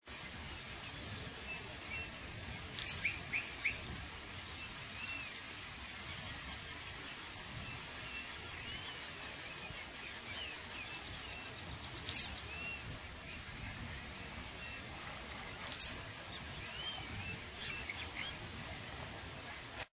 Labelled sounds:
White-headed Marsh Tyrant (Arundinicola leucocephala)
- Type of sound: call, song
- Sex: male
- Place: Parque P. Iberá, Mercedes Department, Corrientes, Argentina
- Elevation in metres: 70
- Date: 2000-10-22 07:00
- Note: Songs or calls of a male flycatcher. Found at Estero Cambá Trapo, one the many marshes of Parque Nacional Iberá